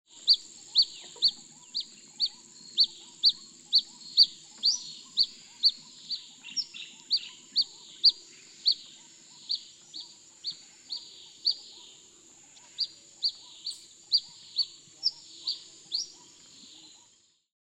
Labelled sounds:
Brown-throated Sunbird (Anthreptes malacensis)
- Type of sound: song
- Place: Lower Kinabatangan River, Sabah, Borneo, Malaysia
- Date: 2017-02-13 16:00